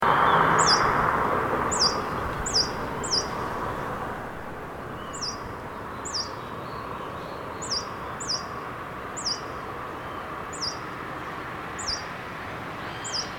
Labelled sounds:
Swallow-tailed Hummingbird (Eupetomena macroura)
- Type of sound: call
- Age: adult
- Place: Foz do Iguaçu, Foz do Iguaçu, Paraná, Brazil
- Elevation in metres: 180
- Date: 2020-05-21 06:47